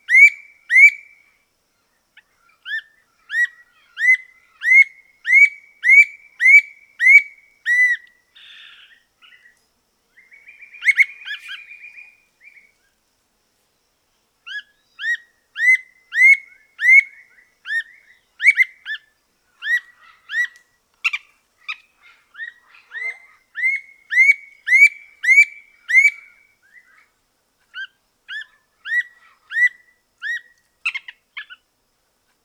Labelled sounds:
White-eyed Attila (Attila bolivianus)